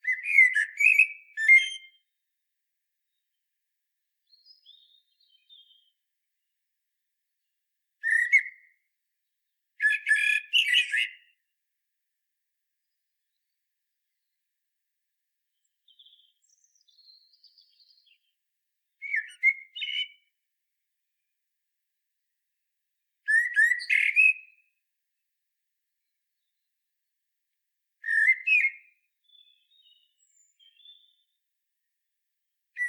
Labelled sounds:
Common Blackbird (Turdus merula)
- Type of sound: song